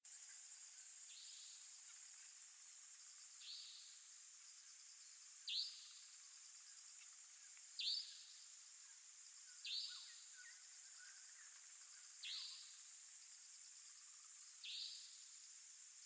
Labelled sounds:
Savanna Nightjar (Caprimulgus affinis)
- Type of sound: flight call, song
- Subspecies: timorensis
- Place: Pantar Island, near Baranusa, Indonesia
- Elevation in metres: 20
- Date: 2013-11-09 17:58
- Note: New island record in addition to Trainor et al. (2012) XC176586 is a recording from the same individual(s) in flight above woodland and mangrove (just after dusk) Highpass filter (with 'cutoff frequency' at 1600 Hz and 'rolloff' at 24 dB) to diminish the drone of the motor boat at the 'background'